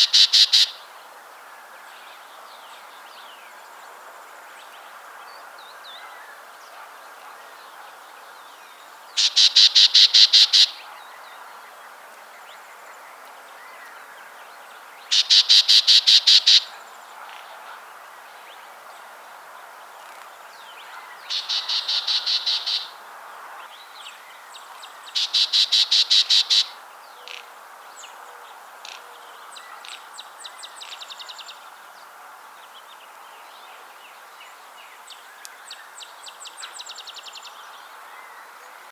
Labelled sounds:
Black-tailed Gnatcatcher (Polioptila melanura)
- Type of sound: call